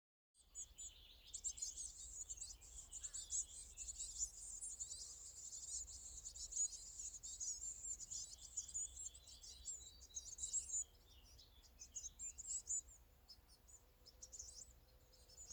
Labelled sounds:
Coal Tit (Periparus ater)
- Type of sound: begging call
- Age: adult, juvenile
- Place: Longobucco, Province of Cosenza, Calabria, Italy
- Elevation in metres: 1200
- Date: 2022-05-24 10:12